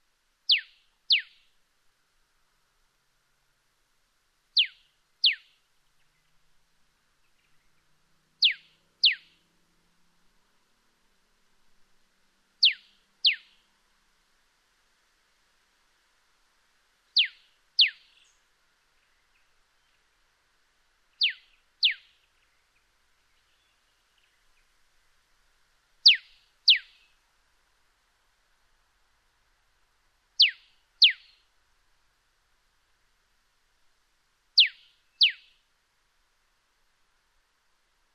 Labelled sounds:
Eastern Yellow Robin (Eopsaltria australis)
- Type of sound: call